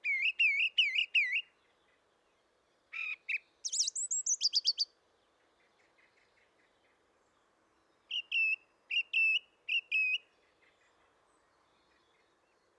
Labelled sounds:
Song Thrush (Turdus philomelos)